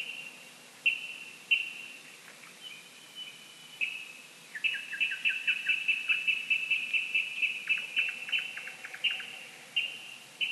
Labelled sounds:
Water Rail (Rallus aquaticus)
- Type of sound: song